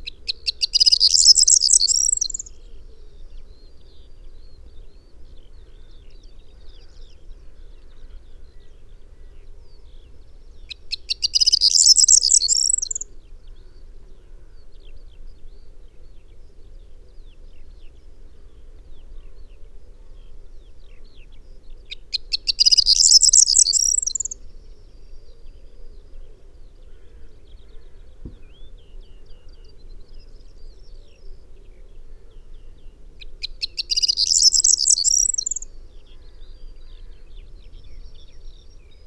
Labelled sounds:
Corn Bunting (Emberiza calandra)
- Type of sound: song